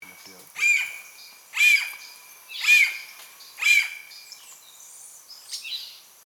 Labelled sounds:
Ridgway's Hawk (Buteo ridgwayi)
- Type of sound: call
- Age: adult
- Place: Paraiso Caño Hondo, Hato Mayor, Dominican Republic
- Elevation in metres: 20
- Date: 2023-02-02 08:30
- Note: About 20m away on edge of forest and cow pastures